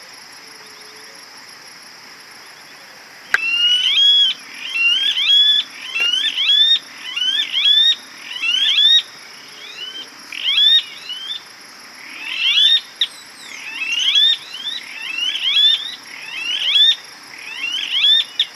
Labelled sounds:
Blackish Rail (Pardirallus nigricans)
- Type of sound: call
- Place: Juiz de Fora, Minas Gerais, Brazil
- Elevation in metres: 700
- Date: 2018-02-03 08:30